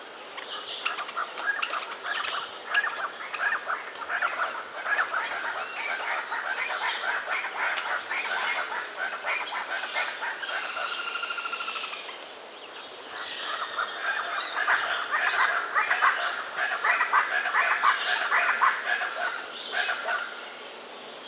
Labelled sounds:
East Brazilian Chachalaca (Ortalis araucuan)
- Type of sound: duet
- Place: Rio Piauí, Pontes, Feliz Deserto, Alagoas, Brazil
- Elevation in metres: 20
- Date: 2024-01-20 5:26